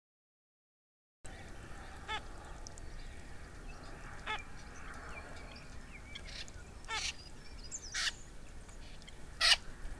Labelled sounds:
Jack Snipe (Lymnocryptes minimus)
- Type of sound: call
- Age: adult
- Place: Chamagne, Vosges, Grand Est, France
- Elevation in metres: 260
- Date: 2020-04-07 21:00